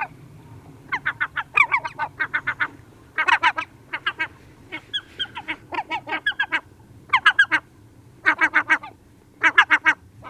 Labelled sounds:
Glaucous Gull (Larus hyperboreus)
- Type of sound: alarm call, call
- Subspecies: pallidissimus
- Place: Ugolnye Kopi, Anadyrskiy rayon, Chukotskiy, Russian Federation
- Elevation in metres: 20
- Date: 2017-06-10 08:30
- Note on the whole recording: Breeding pair circling and warning